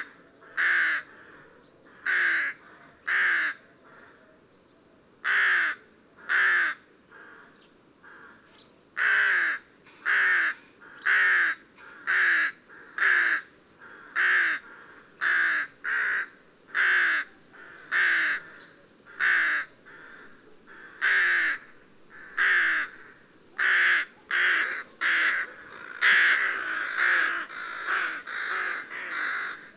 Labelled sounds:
Rook (Corvus frugilegus)
- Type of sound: call